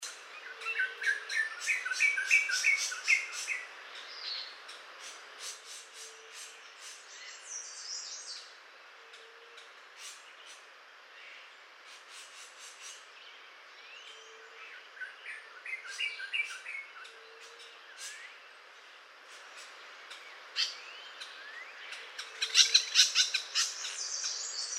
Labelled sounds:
Red-throated Ant Tanager (Habia fuscicauda)
- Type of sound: call, song
- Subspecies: salvini
- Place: Paval, Chiapas, Mexico
- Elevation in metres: 500
- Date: 2015-03-29 07:40